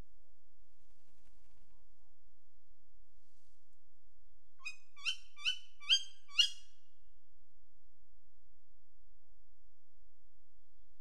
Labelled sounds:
Tawny Owl (Strix aluco)
- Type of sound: call